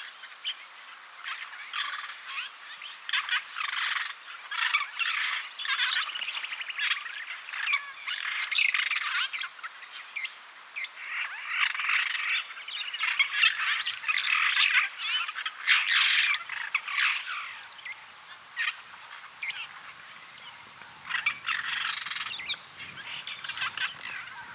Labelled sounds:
Ashy Starling (Lamprotornis unicolor)
- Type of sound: song